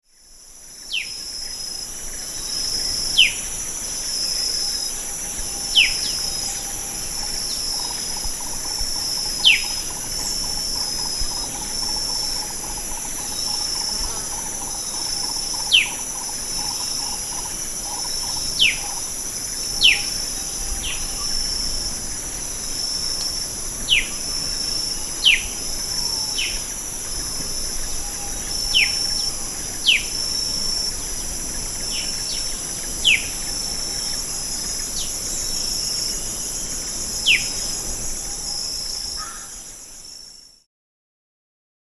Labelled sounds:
Black-headed Bulbul (Brachypodius melanocephalos)
- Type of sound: call
- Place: SAFE project, Sabah, Borneo, Malaysia
- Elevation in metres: 400